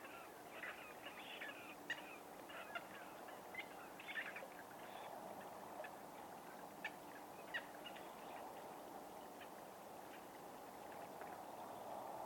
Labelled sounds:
Black-tailed Godwit (Limosa limosa)
- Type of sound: call